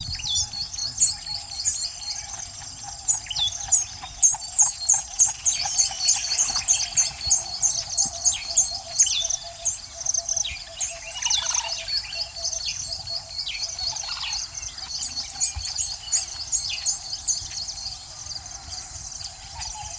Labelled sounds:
Northern Red Bishop (Euplectes franciscanus)
- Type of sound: song
- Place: Farasuto Forest, Gambia
- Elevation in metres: 10
- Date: 2018-10-20 08:51